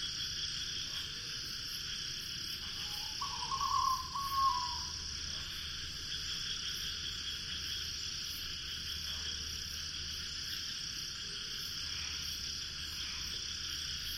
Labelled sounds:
Philippine Pitta (Erythropitta erythrogaster)
- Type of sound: song